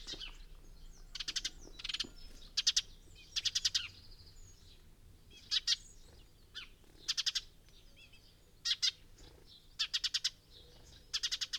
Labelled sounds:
Eurasian Tree Sparrow (Passer montanus)
- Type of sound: call
- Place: Ryedale District (near Helperthorpe), North Yorkshire, England, United Kingdom
- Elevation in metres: 80
- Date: 2014-07-14 06:15